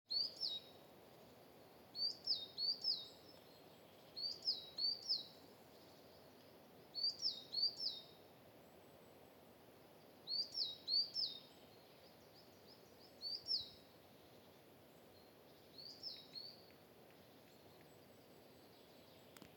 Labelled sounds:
Coal Tit (Periparus ater)
- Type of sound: song
- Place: San Giovanni in Fiore, Province of Cosenza, Calabria, Italy
- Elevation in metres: 1400
- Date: 2023-03-16 11:50